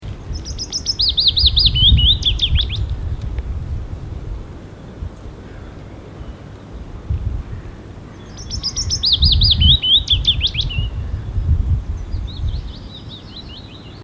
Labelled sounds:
Willow Warbler (Phylloscopus trochilus)
- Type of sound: song
- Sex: male
- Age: adult
- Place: Bornholm (near Hasle), Bornholm, Capital Region of Denmark, Denmark
- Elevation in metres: 20
- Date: 2021-05-02 11:30